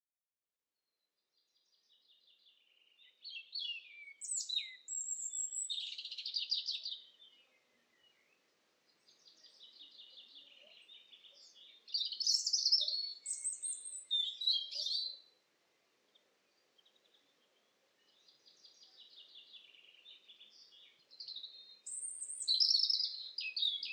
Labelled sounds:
European Robin (Erithacus rubecula)
- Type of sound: song
- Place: Cabane 55 (near Paimpont), Ille-et-Vilaine, Bretagne, France
- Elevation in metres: 130
- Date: 2023-06-16 22:08